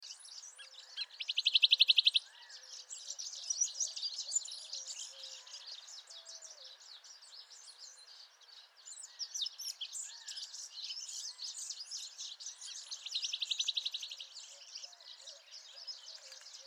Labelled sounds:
Canyon Towhee (Melozone fusca)
- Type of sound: song
- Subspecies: mesoleuca
- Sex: male
- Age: adult
- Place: Portal, Arizona, United States
- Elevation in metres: 1400
- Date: 2022-04-21 08:28
- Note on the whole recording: interior perch in mesquite; it switched song types